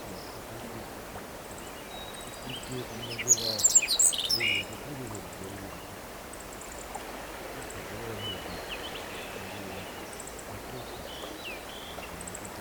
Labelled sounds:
Meadow Bunting (Emberiza cioides)
- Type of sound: song